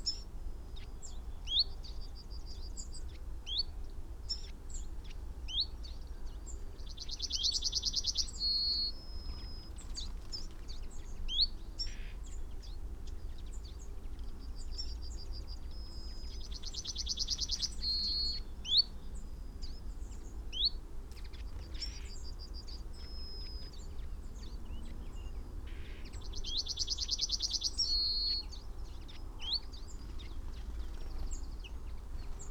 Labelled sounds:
Common Chiffchaff (Phylloscopus collybita)